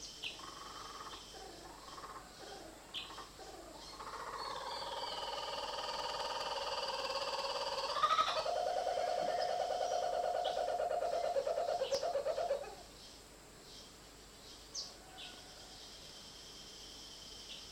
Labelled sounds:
Laughing Kookaburra (Dacelo novaeguineae)
- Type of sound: call
- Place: 218 Old Boonjie Road, Topaz, Tablelands Regional, Queensland, Australia
- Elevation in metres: 800
- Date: 2020-12-30 13:30
- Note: One call, it flew in as I was recording a strange honeyeater call so I took the chance